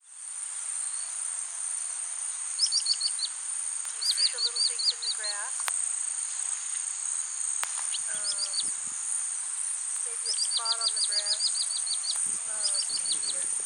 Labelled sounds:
Common Sandpiper (Actitis hypoleucos)
- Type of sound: call, voices
- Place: Kolwezi, Katanga, Congo (Democratic Republic)
- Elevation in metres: 1300
- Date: 2017-12-02 08:30
- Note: Shoreline of reservoir